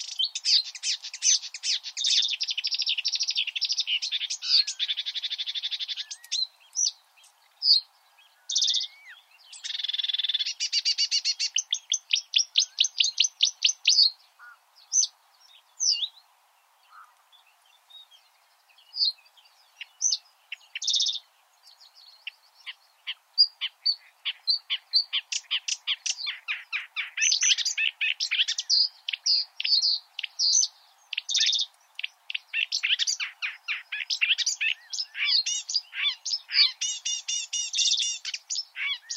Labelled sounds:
Marsh Warbler (Acrocephalus palustris)
- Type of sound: song